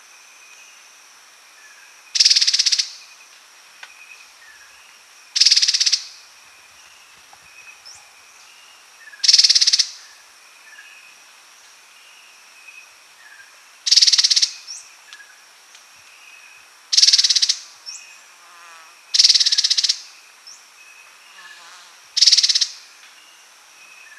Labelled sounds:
Scalloped Antbird (Myrmoderus ruficauda)